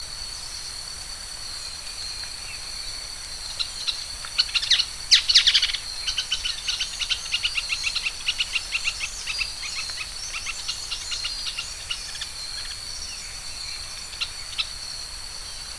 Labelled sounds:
Striated Softtail (Thripophaga macroura)
- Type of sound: duet
- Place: Boa Nova humid area, Bahia, Brazil
- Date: 2004-02-05 05:00
- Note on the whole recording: ID certainty 100%. (Archiv. tape 307 side A track 47 seq. A)